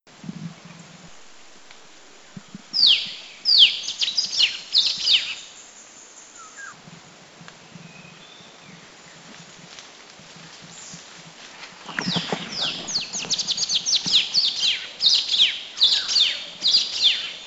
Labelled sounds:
Blackish Cuckooshrike (Edolisoma coerulescens)
- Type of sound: call, song
- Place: Subic Bay, Morong, Bataan, Central Luzon, Philippines
- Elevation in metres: 100
- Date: 2010-02-10 07:00